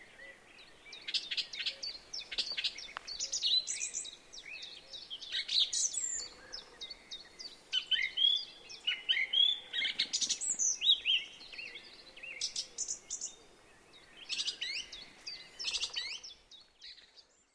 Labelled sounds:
Song Thrush (Turdus philomelos)
- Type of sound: song